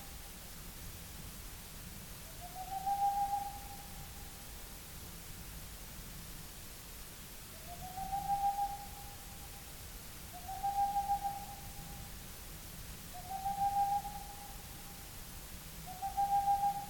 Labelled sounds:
Boreal Owl (Aegolius funereus)
- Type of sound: song